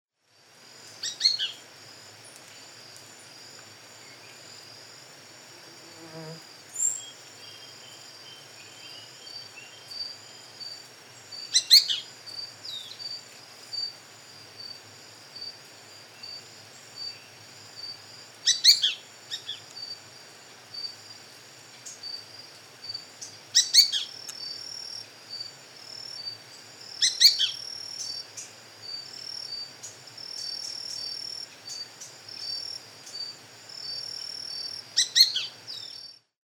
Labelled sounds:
Rufous-breasted Spinetail (Synallaxis erythrothorax)
- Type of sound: song
- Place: Los Tarrales, Guatemala
- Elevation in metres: 800
- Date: 2008-10-07